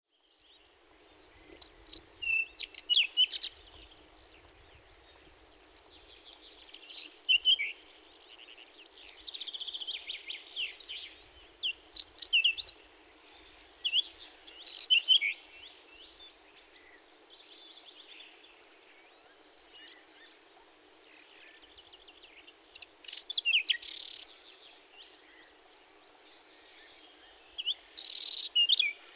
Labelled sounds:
Whinchat (Saxicola rubetra)
- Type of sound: song
- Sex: male
- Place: Östen, Västergötland, Sweden
- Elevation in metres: 70
- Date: 1965-05-18 00:00